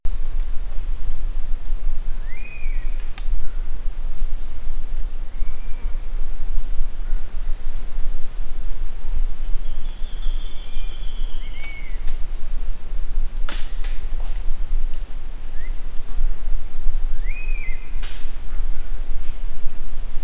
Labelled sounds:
Black Hawk-Eagle (Spizaetus tyrannus)
- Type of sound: song
- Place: Sinai, Darién Province, Panama
- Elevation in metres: 60
- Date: 2019-02-12 11:07